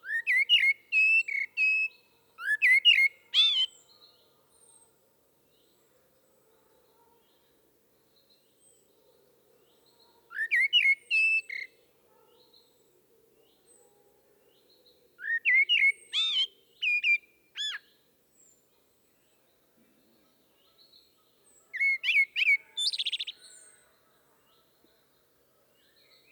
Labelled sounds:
Common Blackbird (Turdus merula)
- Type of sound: song